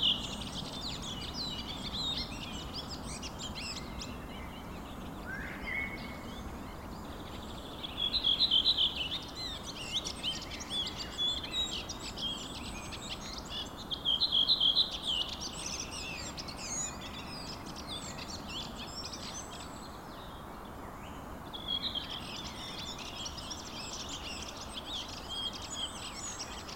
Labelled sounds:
Redwing (Turdus iliacus)
- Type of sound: song